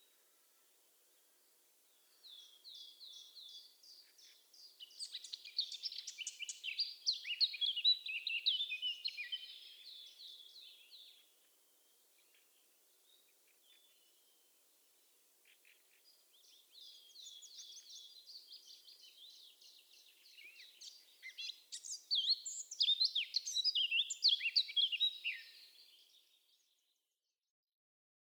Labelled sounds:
Eurasian Blackcap (Sylvia atricapilla)
- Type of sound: song